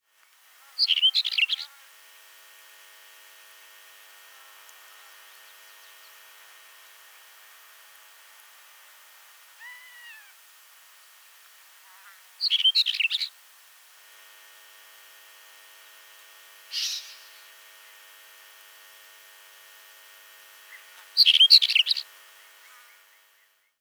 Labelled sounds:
Hume's Wheatear (Oenanthe albonigra)
- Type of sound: song
- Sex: male
- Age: adult
- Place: Geno protected area, Iran
- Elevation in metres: 950
- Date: 2019-04-29 10:00